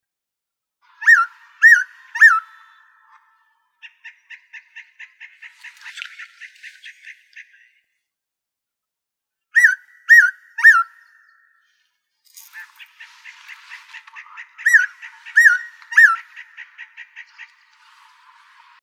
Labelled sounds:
Giant Laughingthrush (Ianthocincla maxima)
- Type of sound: song
- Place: Bei Mu-Ping area, Wolong-Balang Shan highway, Sichuan, China
- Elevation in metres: 3300
- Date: 2018-04-30 15:00